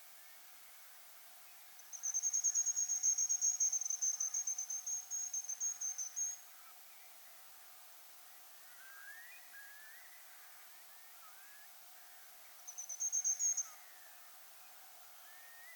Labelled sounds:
Goldcrest (Regulus regulus)
- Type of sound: call
- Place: Tacumshin Lake (East End), County Wexford, Ireland
- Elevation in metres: 0
- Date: 2024-01-14 08:00